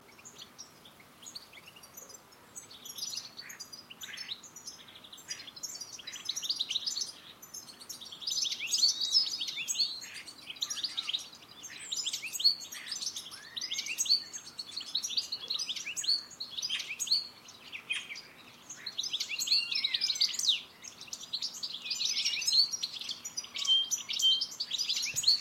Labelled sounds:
European Goldfinch (Carduelis carduelis)
- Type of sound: call, song
- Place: Arbus, Pyrénées-Atlantiques, Nouvelle-Aquitaine, France
- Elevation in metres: 220
- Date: 2020-08-02 14:30